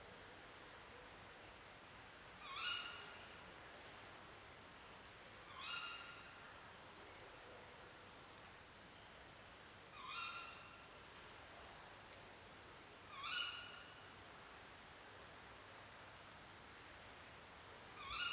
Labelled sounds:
Tawny Owl (Strix aluco)